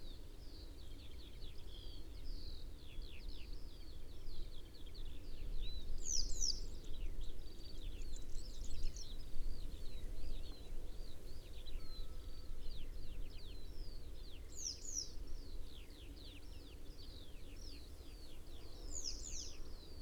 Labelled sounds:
Western Yellow Wagtail (Motacilla flava)